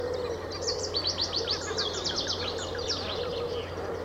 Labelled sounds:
Cetti's Warbler (Cettia cetti)
- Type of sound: song
- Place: Moses Road, Cork, County Cork, Ireland
- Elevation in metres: 0
- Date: 2022-03-27 06:30
- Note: sp-p1 dodotronic. bird singing for a few days